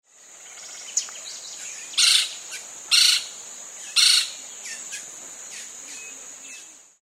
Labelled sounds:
Red-crowned Woodpecker (Melanerpes rubricapillus)
- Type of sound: song
- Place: Reserva Natural Cauquitá, Colombia
- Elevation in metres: 1100
- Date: 2019-02-22 17:00